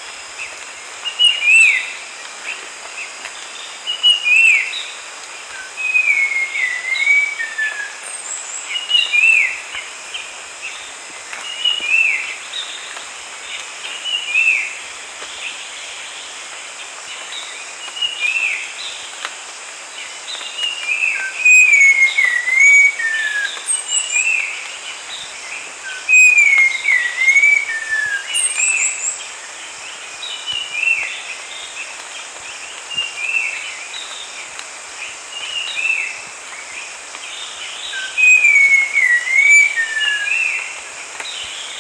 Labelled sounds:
Spot-winged Thrush (Geokichla spiloptera)
- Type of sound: song